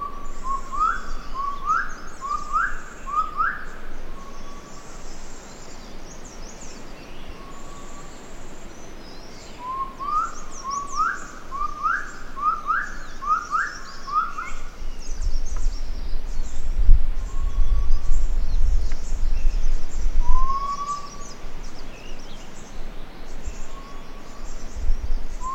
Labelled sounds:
Hill Partridge (Arborophila torqueola)